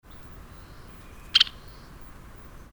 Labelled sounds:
Western Tanager (Piranga ludoviciana)
- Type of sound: call
- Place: Lake McDaniel, Yakima Co., WA, United States
- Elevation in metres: 1064
- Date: 2009-08-15 18:10
- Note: Call given by an HY male in full formative plumage